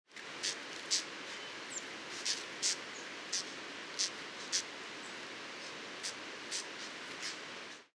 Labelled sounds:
Talamanca Hummingbird (Eugenes spectabilis)
- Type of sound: call
- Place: Cabañas los Quetzales, Panama
- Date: 2015-03-02 15:00